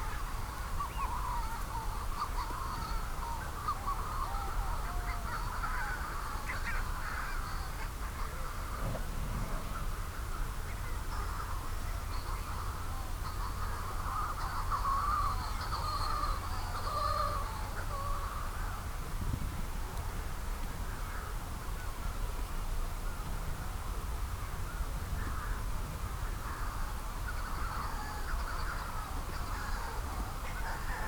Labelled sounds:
Manx Shearwater (Puffinus puffinus)